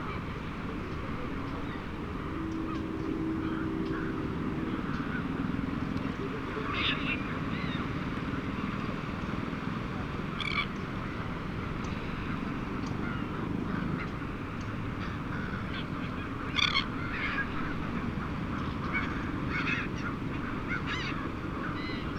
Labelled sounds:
Greater Crested Tern (Thalasseus bergii)
- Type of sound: flight call